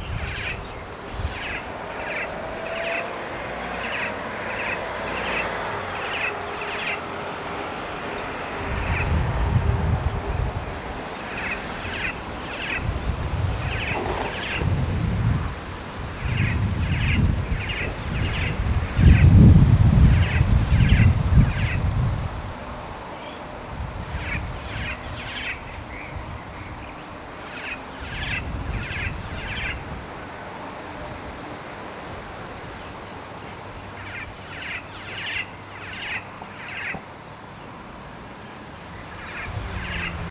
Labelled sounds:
Black-faced Cuckooshrike (Coracina novaehollandiae)